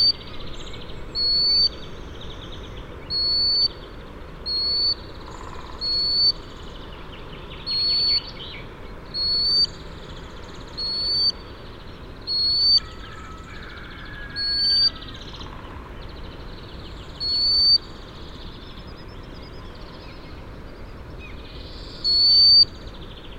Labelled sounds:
Common Sandpiper (Actitis hypoleucos)